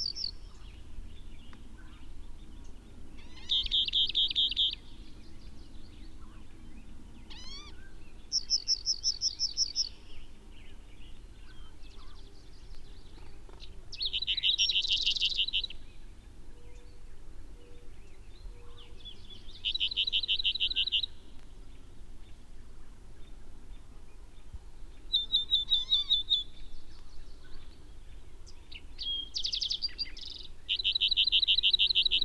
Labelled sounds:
Rock Wren (Salpinctes obsoletus)
- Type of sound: song